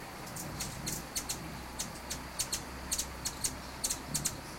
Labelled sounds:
Azure-crowned Hummingbird (Saucerottia cyanocephala)
- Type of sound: call
- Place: Finca El Pilar, San Cristobal El Bajo, Sacatepequez, Guatemala
- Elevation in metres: 1608
- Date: 2010-08-27
- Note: flight call near feeder